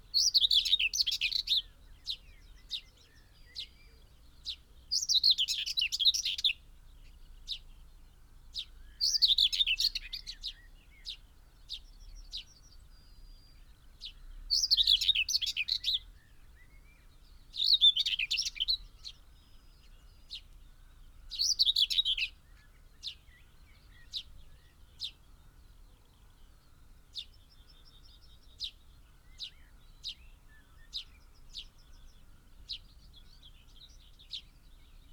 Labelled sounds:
Common Whitethroat (Curruca communis)
- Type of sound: song